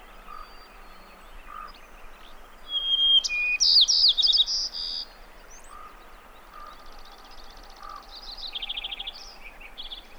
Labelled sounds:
White-crowned Sparrow (Zonotrichia leucophrys)
- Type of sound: song